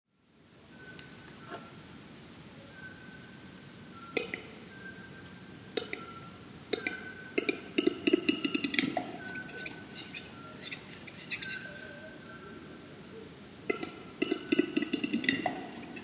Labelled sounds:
Western Capercaillie (Tetrao urogallus)
- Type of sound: call, song
- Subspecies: crassirostris
- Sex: male
- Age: adult
- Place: Gmina Augustów (near Augustów), augustowski, podlaskie, Poland
- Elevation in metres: 120
- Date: 2022-03-13 00:00